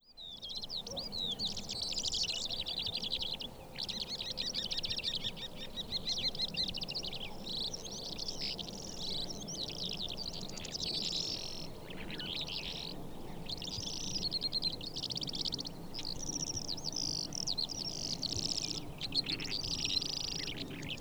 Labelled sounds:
Calandra Lark (Melanocorypha calandra)
- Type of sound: song
- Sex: male
- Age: adult
- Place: Tierra de Alba (near Losilla), Zamora, Castile and León, Spain
- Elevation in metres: 750
- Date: 2023-03-22 09:00